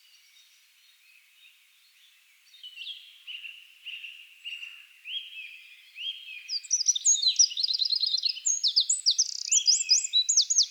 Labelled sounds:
Eurasian Wren (Troglodytes troglodytes)